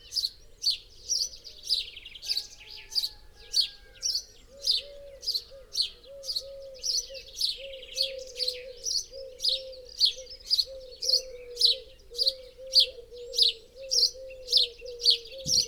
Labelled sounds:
House Sparrow (Passer domesticus)
- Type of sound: call